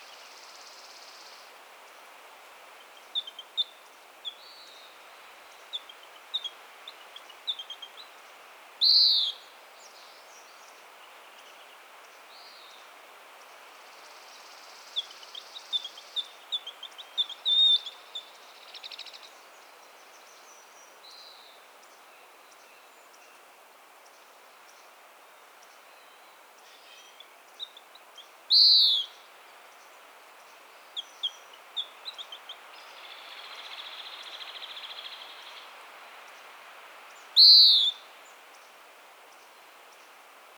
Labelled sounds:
Western Wood Pewee (Contopus sordidulus)
- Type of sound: call